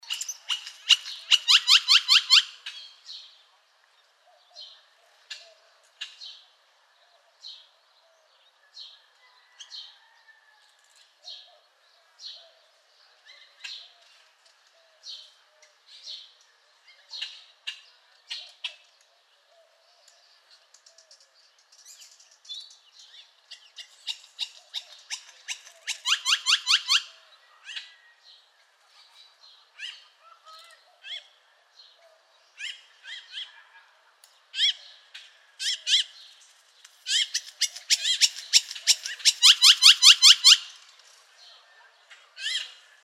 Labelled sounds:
Great-tailed Grackle (Quiscalus mexicanus)
- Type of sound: call, song
- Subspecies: nelsoni
- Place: Alamos, Sonora, Mexico
- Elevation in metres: 300
- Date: 2018-07-22 13:23
- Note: songs from male; some begging calls from fledged juveniles